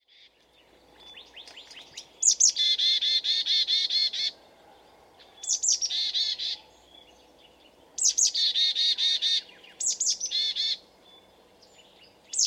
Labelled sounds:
Marsh Tit (Poecile palustris)
- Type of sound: call
- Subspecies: brevirostris
- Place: Muchinka, Russian Federation
- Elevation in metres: 160
- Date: 2016-05-19 05:59